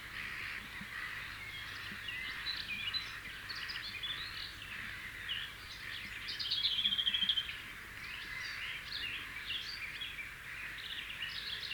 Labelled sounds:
Lesser Whitethroat (Curruca curruca)
- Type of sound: song